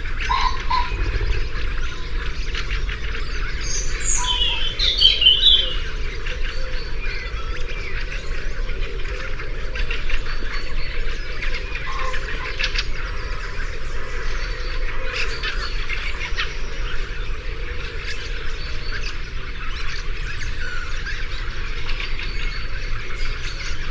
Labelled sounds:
Fieldfare (Turdus pilaris)